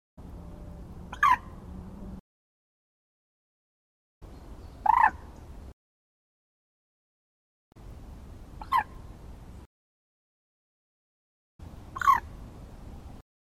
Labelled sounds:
Common Moorhen (Gallinula chloropus)
- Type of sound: call
- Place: parque del alamillo, sevilla, andalucía, Spain
- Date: 2015-10-25